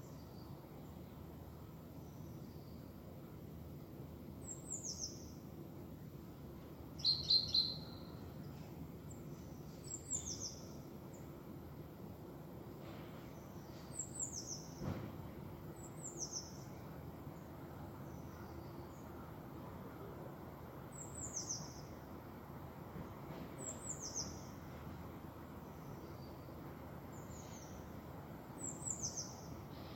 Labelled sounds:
Eurasian Blue Tit (Cyanistes caeruleus)
- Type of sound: song